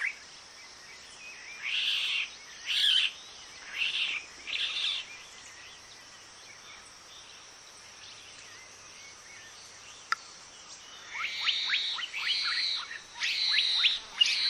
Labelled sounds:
Black-capped Donacobius (Donacobius atricapilla)
- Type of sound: song